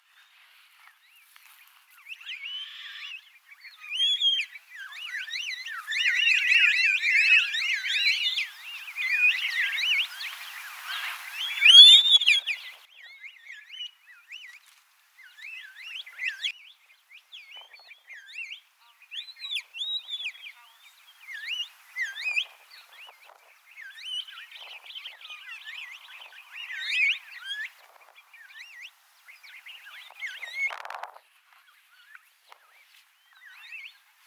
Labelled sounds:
Tristram's Starling (Onychognathus tristramii)
- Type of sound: call
- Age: adult
- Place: Dana, Bsaira District, Tafilah Governorate, Jordan
- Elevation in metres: 1200
- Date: 2022-04-22 09:30
- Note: Calls from several individuals at the Dana Reserve campsite